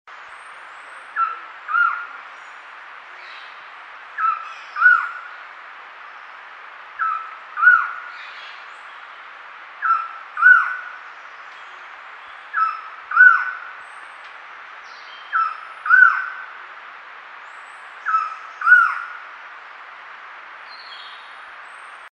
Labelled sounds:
Crested Quetzal (Pharomachrus antisianus)
- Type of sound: song
- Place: Yacambu NP, Lara, Venezuela
- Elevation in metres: 1500
- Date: 2009-02-19